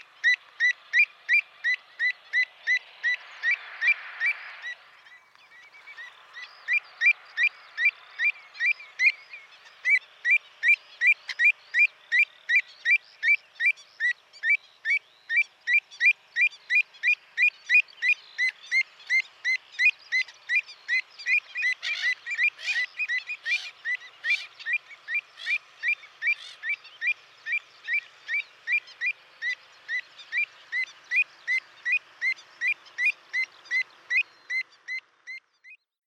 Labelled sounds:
Pied Avocet (Recurvirostra avosetta)
- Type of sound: call